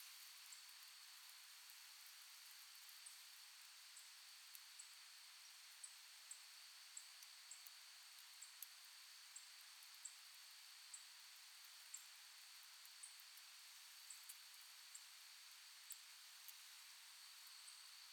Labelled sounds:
Nashville Warbler (Leiothlypis ruficapilla)
- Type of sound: call
- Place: Pine Ridge Natural Area, Fort Collins, Larimer Cty., Colorado, United States
- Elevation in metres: 1600
- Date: 2017-09-18 09:50